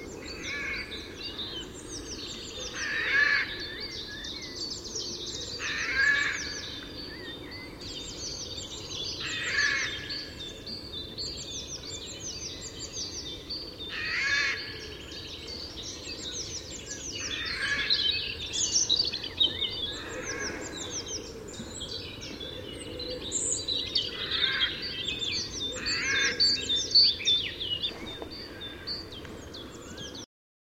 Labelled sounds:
Eurasian Jay (Garrulus glandarius)
- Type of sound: call